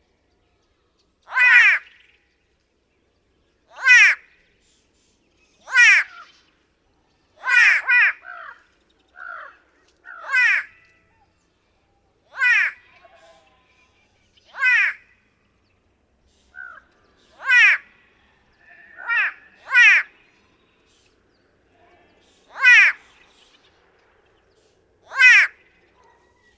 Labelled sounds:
White-bellied Go-away-bird (Crinifer leucogaster)
- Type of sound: call